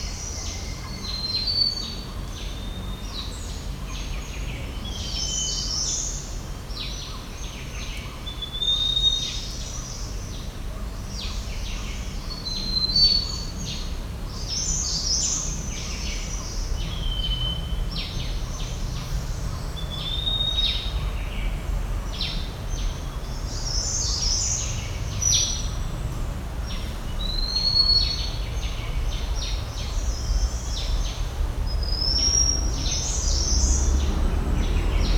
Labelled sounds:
Mountain Tailorbird (Phyllergates cucullatus)
- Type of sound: song